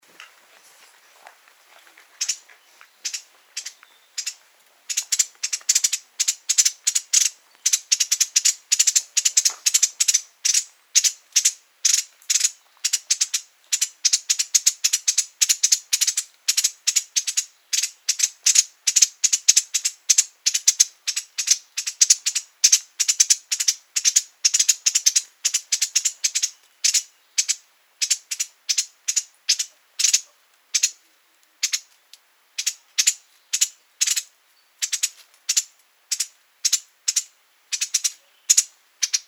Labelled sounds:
Fulvous Wren (Cinnycerthia fulva)
- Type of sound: call, song
- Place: near Chuspipata, La Paz, Bolivia
- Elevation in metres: 2900
- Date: 2012-09-21 08:00
- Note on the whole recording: Calls and song in response to playback from a pair along steep slope along road. One bird had a rather whitish face with a dark line from the eye back, the other had more typical buffy face with dark eyeline. Perched about 2m up in very dense Chusquea and treeferns